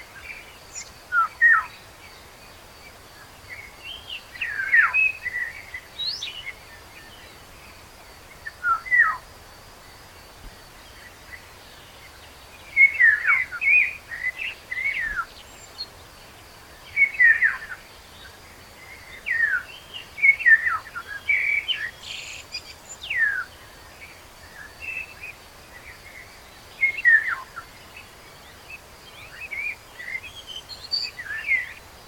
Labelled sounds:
Eurasian Golden Oriole (Oriolus oriolus)
- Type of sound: song